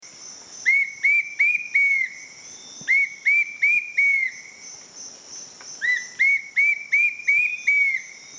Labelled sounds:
Citron-bellied Attila (Attila citriniventris)
- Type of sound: song
- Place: Allpahuayo-Mishana Reserve, Loreto, Peru
- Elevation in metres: 100
- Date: 2004-08-18